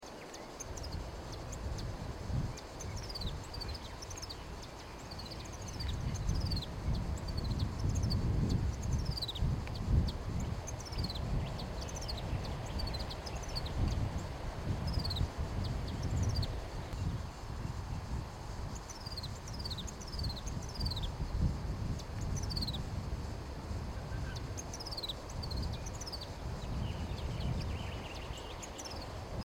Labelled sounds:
Yellow-rumped Thornbill (Acanthiza chrysorrhoa)
- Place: Woodlands Historic Park. (near Greenvale), City of Hume, Victoria, Australia
- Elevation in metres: 140
- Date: 2020-12-13 12:15
- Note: A bird calling while feeding in trees/shrubs